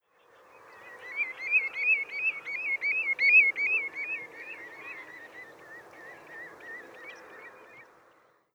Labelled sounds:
Common Redshank (Tringa totanus)
- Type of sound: song
- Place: Arrondissement des Sables-d'Olonne (near Beauvoir-sur-Mer), Vendée, Pays de la Loire, France
- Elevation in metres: 0
- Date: 2021-04-20 18:42